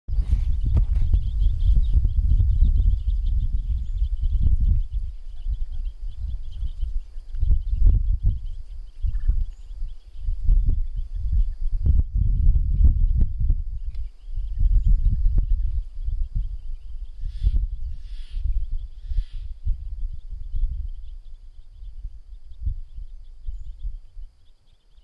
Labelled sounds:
Red Crossbill (Loxia curvirostra)
- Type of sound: call, flight call
- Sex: female, male
- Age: juvenile
- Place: Fince de Santa Theresa del Mogoton, Nueva Segovia, Nicaragua
- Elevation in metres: 1500
- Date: 2016-06-18 06:30
- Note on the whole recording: Fifteen birds calling from what appeared to be a Pinus oocarpa in heavily disturbed Pine-Oak forest. Several family groups were in the flock. I have not made an attempt to determine which subspecies or call type these birds are; if anyone knows about Neotropical call types of Loxia, please let me know!